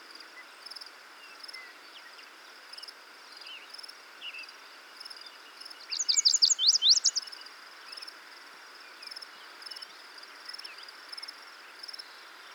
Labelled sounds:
Lazuli Bunting (Passerina amoena)
- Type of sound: song